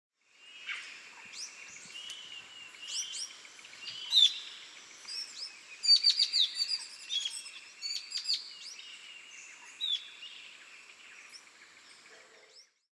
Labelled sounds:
Red-billed Pied Tanager (Lamprospiza melanoleuca)
- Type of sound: song
- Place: Mozeskreek area, W Suriname, Suriname
- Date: 2014-03-14 10:30